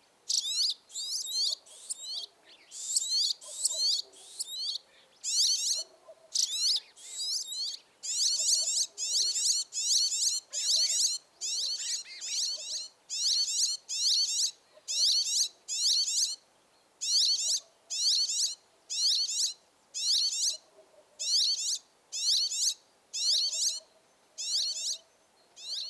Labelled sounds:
Rock Sparrow (Petronia petronia)